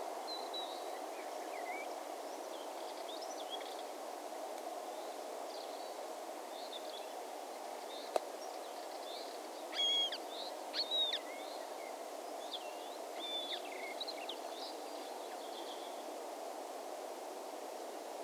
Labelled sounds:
Montagu's Harrier (Circus pygargus)
- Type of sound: call